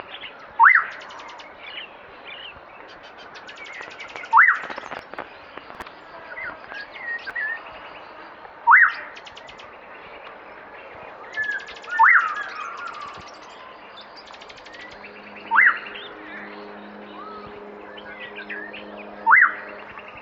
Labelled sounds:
Black-headed Gonolek (Laniarius erythrogaster)
- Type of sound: call
- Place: Botanical Gardens Entebbe, West Mengo District, Uganda
- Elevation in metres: 1200
- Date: 2012-08-13 10:23